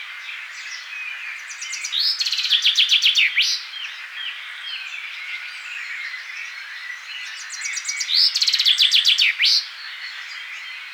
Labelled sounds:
Common Chaffinch (Fringilla coelebs)
- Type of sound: song
- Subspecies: coelebs
- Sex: male
- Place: Ananuri, Zotikiantkari, Mtskheta-Mtianeti, Georgia
- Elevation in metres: 850
- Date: 2019-06-01 05:00
- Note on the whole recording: two different strophe types, swapped after 1:07